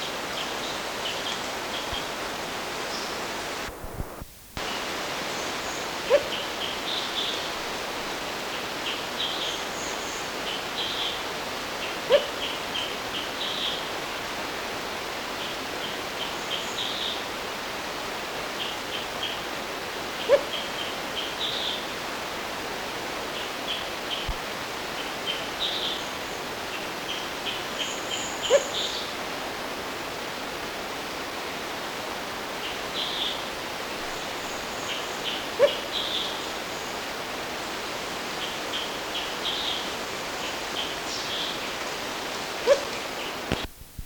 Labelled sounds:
Pitta-like Ground Roller (Atelornis pittoides)
- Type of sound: song